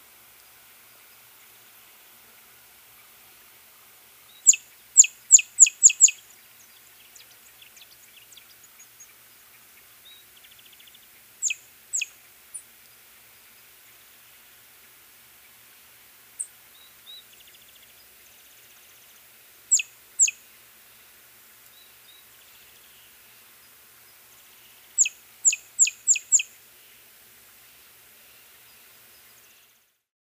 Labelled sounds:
Rufous-winged Sparrow (Peucaea carpalis)